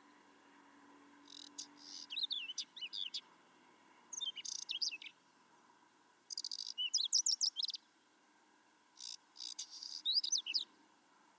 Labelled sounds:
Whinchat (Saxicola rubetra)
- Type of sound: song